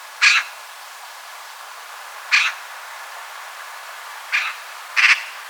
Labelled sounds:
Eurasian Magpie (Pica pica)
- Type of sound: call, flight call
- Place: Talamone, Grosseto, Tuscany, Italy
- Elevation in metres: 30
- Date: 2007-02-07 17:00
- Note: The last call is uttered by a perched bird